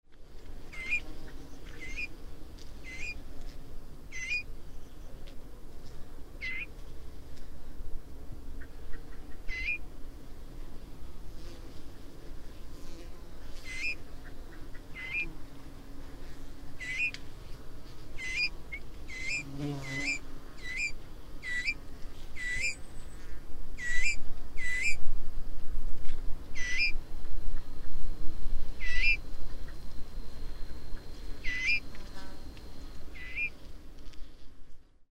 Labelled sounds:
Azores Bullfinch (Pyrrhula murina)
- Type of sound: call
- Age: juvenile
- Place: Pico Bartolomeu, Povoação, Azores, Portugal
- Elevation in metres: 800
- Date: 2023-09-09 11:00
- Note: Family of 1 adult and 2 juveniles feeding